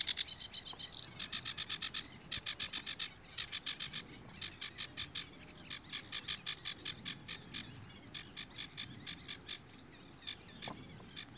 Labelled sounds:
Sedge Warbler (Acrocephalus schoenobaenus)
- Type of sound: song
- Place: Gedser, Kroghage, Denmark
- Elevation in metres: 2
- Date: 2010-06-06 07:24